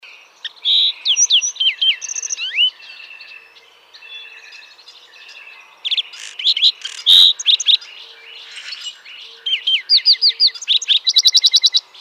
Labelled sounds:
Lark Sparrow (Chondestes grammacus)
- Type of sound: call, song
- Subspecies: strigatus
- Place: Crow Valley Campground, Pawnee Grasslands, CO, United States
- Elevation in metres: 1500
- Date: 2014-06-04 05:16